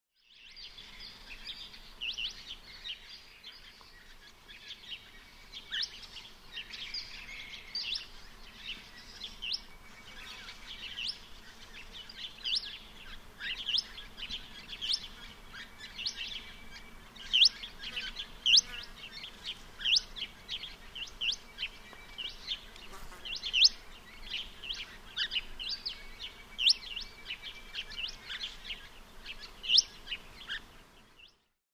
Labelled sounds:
Mulga Parrot (Psephotellus varius)
- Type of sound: call
- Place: Old Calder Highway, Hattah, Victoria, Australia
- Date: 2023-10-19 08:00